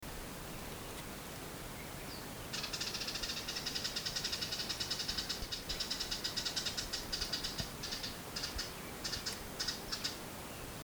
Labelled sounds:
Ruby-crowned Kinglet (Corthylio calendula)
- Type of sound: call
- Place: Marana, Pima County, Arizona, United States
- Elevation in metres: 650
- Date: 2016-02-07 08:30
- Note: Brushy weedy habitat with clusters of trees and a pond fed by flood water. Adjacent to the Santa cruz river drainage. Also, reclaimed water. Tall willows and cottonwoods